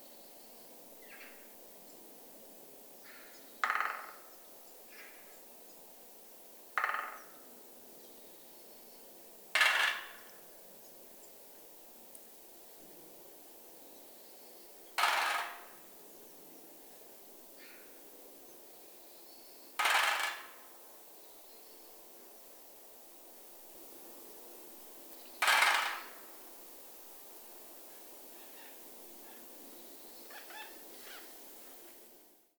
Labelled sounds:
Great Spotted Woodpecker (Dendrocopos major)
- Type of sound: drumming